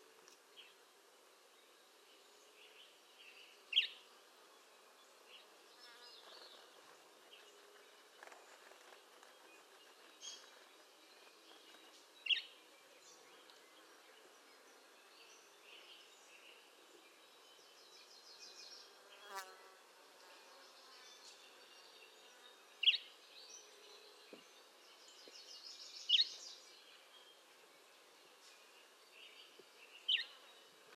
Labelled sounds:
Grey Silky-flycatcher (Ptiliogonys cinereus)
- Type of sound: call